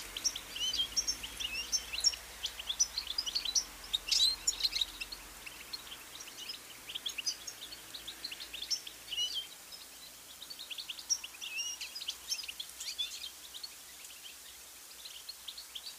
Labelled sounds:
European Goldfinch (Carduelis carduelis)